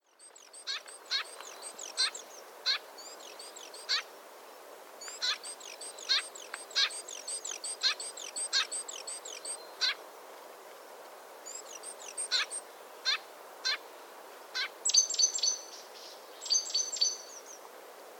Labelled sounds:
Eurasian Tree Sparrow (Passer montanus)
- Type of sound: call
- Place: Landsort, Nynäshamn Municipality, Stockholms län, Sweden
- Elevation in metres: 10
- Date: 2021-03-12 11:30